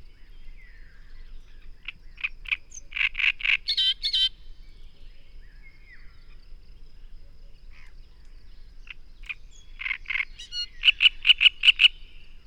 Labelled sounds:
Great Reed Warbler (Acrocephalus arundinaceus)
- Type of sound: song